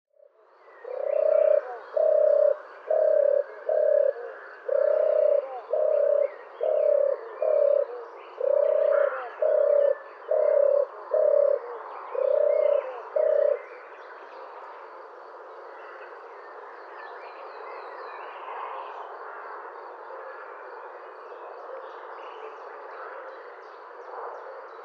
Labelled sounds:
European Turtle Dove (Streptopelia turtur)
- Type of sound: song
- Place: Villars-les-Dombes, Ain, Rhône-Alpes, France
- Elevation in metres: 280
- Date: 2011-05-21